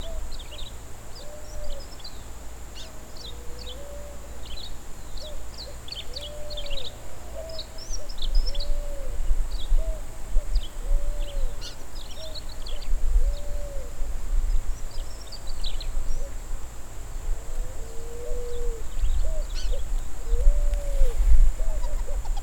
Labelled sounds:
Tawny-headed Swallow (Alopochelidon fucata)
- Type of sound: flight call, song
- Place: Victoria, Entre Ríos, Argentina
- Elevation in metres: 10
- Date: 2022-07-19 13:00
- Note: Sobrevolando el Arroyo San Marquitos Flying in the San Marquitos river